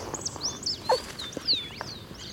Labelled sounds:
Nacunda Nighthawk (Chordeiles nacunda)
- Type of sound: call
- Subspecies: nacunda
- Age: adult
- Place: Barra do Quaraí, Rio Grande do Sul, Brazil
- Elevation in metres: 50
- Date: 2022-12-12 09:30